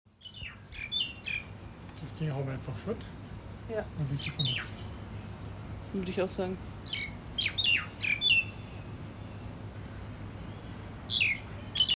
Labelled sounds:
Common Myna (Acridotheres tristis)
- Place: King George / JNF (near Jerusalem), Jerusalem District, Israel
- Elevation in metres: 800
- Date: 2023-05-12 16:59
- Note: Recorded on iPhone using the ChirpOMatic app